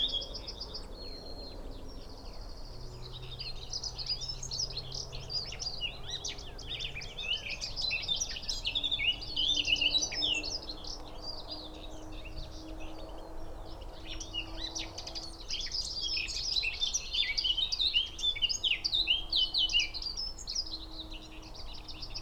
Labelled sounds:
Eurasian Blackcap (Sylvia atricapilla)
- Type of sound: song